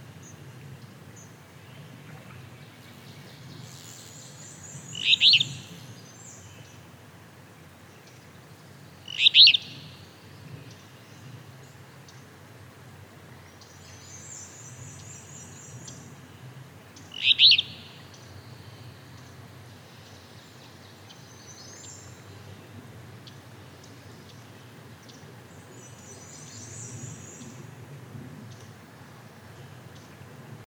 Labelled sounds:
Alder Flycatcher (Empidonax alnorum)
- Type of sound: song